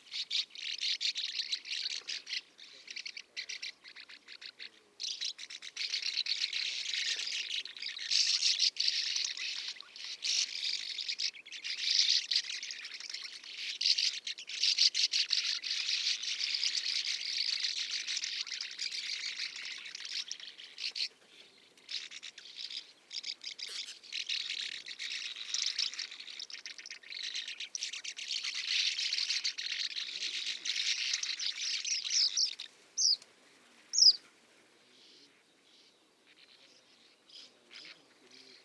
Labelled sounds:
Pale Martin (Riparia diluta)